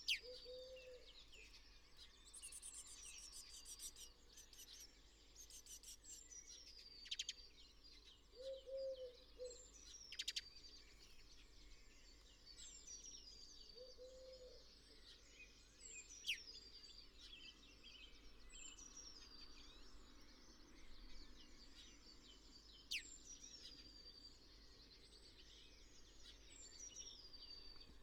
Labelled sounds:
House Sparrow (Passer domesticus)
- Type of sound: call